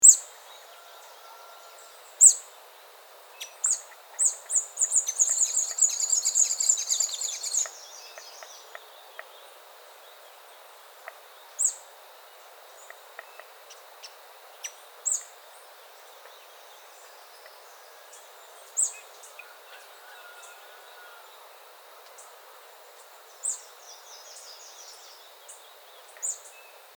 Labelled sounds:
Scrub Tanager (Stilpnia vitriolina)
- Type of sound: call
- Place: El 18, Valle del Cauca, Colombia
- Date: 2008-07-17 07:00